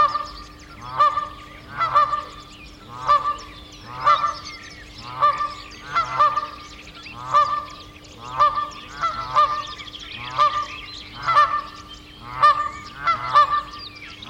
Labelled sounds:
Canada Goose (Branta canadensis)
- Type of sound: song